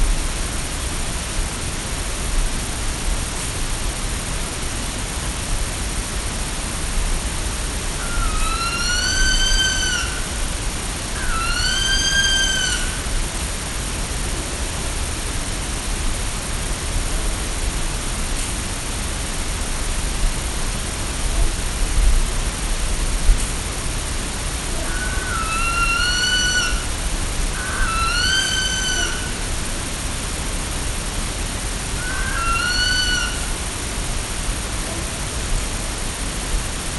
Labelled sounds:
Northern Saw-whet Owl (Aegolius acadicus)
- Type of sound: call